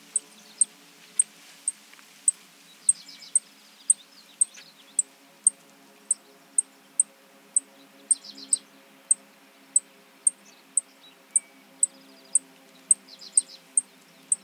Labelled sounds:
Henslow's Sparrow (Centronyx henslowii)
- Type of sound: alarm call